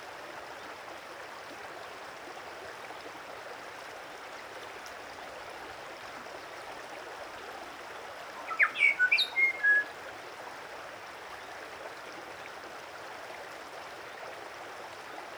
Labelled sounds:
New Zealand Bellbird (Anthornis melanura)
- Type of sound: song